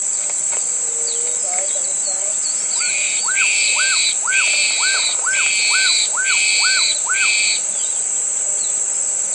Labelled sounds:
Black-capped Donacobius (Donacobius atricapilla)
- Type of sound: song
- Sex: female, male
- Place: Darien, Panama
- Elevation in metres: 10
- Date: 2012-07-12 11:00
- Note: A pair displaying at top of bush. Distant people talk in bg